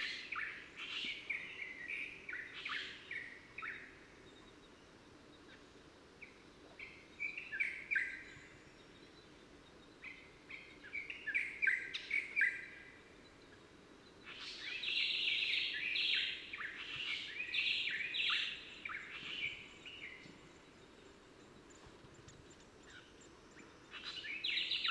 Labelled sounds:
Bronzed Drongo (Dicrurus aeneus)
- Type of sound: song